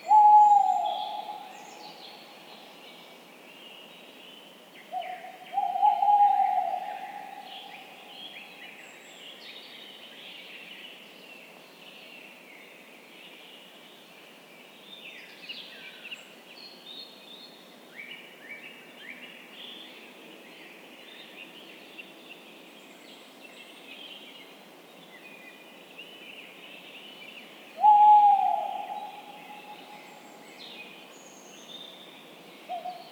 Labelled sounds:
Tawny Owl (Strix aluco)
- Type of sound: song